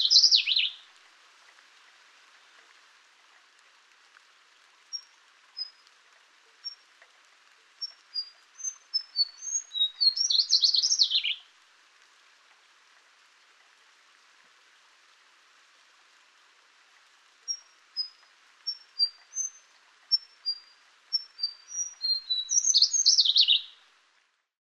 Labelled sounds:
Slaty-bellied Tesia (Tesia olivea)
- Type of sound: song